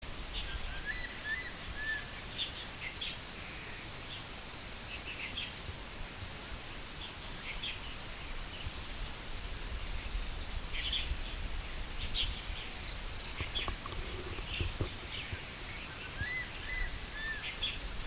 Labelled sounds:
Crested Serpent Eagle (Spilornis cheela)
- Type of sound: song
- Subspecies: hoya
- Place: Alibang, Yangmingshan National Park, New Taipei City, Taiwan
- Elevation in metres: 290
- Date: 2011-10-10 08:42